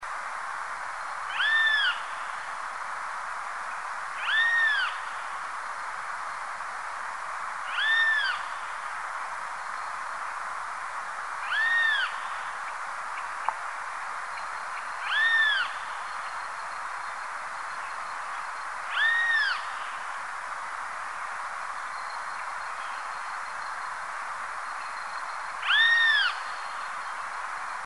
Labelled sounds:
Great Kiskadee (Pitangus sulphuratus)
- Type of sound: call
- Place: Tariquia, El Cajón, Tarija, Bolivia
- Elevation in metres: 670
- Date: 2004-08-18 11:30